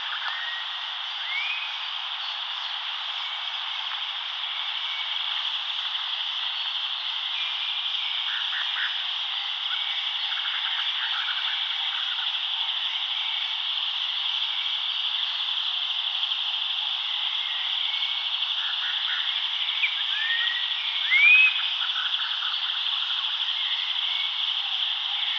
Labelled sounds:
Tanzanian Illadopsis (Illadopsis distans)
- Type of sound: call, song
- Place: Bezo_camp_site_Kimbola-general-area_ past UbiriVillage_South_Ukingu_(aka_Nguru)_Tanzania, Tanzania
- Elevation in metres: 990
- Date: 2021-09-04 06:34
- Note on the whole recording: Note the rising last note in the song of many of the song phrases, but not all